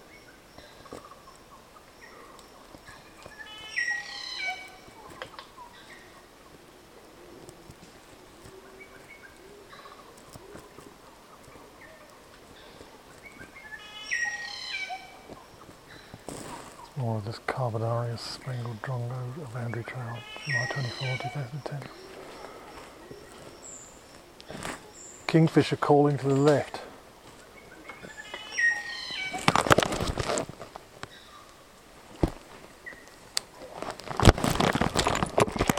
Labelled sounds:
Spangled Drongo (Dicrurus bracteatus)
- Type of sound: call